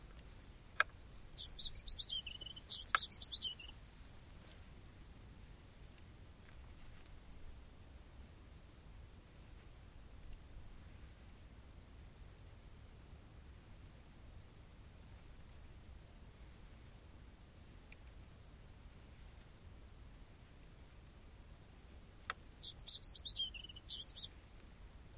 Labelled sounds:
African Desert Warbler (Curruca deserti)
- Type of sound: song
- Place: Errachidia Province, Meknès-Tafilalet, Morocco
- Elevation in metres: 750
- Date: 2014-12-02 08:30